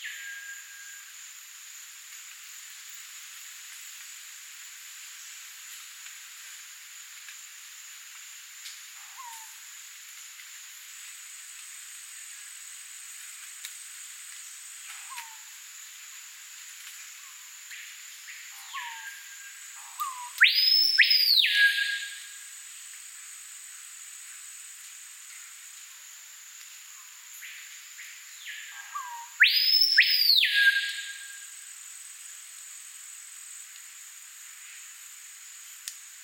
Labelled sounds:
Screaming Piha (Lipaugus vociferans)
- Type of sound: call